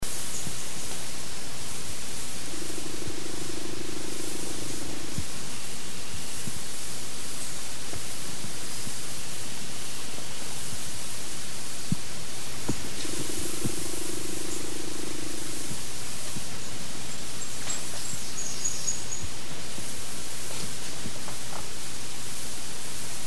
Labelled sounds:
Scarlet-banded Barbet (Capito wallacei)
- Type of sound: song
- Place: Cerro de Cinco Puntos, Loreto dept., Peru
- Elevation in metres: 1400
- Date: 1996-08-05 10:50
- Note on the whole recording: Natural song from a mixed-species flock in cloud forest. Not observed while singing